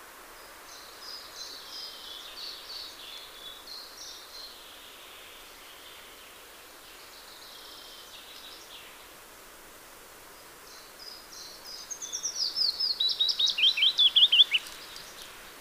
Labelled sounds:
Willow Warbler (Phylloscopus trochilus)
- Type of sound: song